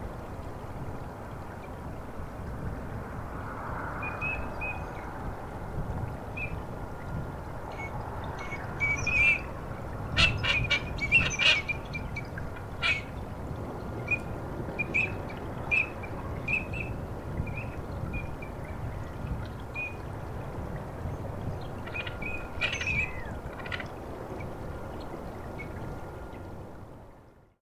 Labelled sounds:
Eurasian Teal (Anas crecca)
- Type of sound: call